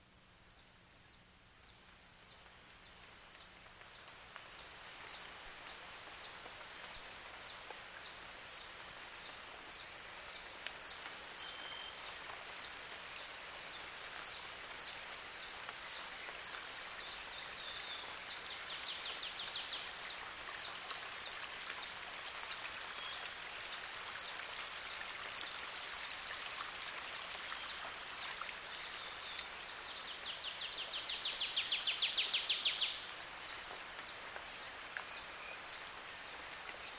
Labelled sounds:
Long-billed Hermit (Phaethornis longirostris)
- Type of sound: song, lek
- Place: Reserva Natural Cañon del Río Claro “ El Refugio”, Antioquia, Colombia
- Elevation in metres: 350
- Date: 2009-10-24 09:35